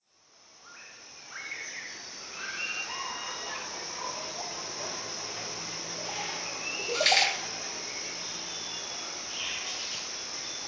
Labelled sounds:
Chestnut-headed Oropendola (Psarocolius wagleri)
- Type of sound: song
- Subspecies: wagleri
- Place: Puente Seco, Coatepec, Veracruz, Mexico
- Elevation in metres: 1200
- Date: 2019-02-22 18:00
- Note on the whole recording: Dos aves vocalizando, una en lo alto de un bambu a unos ±8m de altura, la segunda en la antena de una casa a lo lejos. Zona suburbana rodeada de cultivos de caña y cafe de sombra. Grabación con el telefono celular, amplificado y filtro HP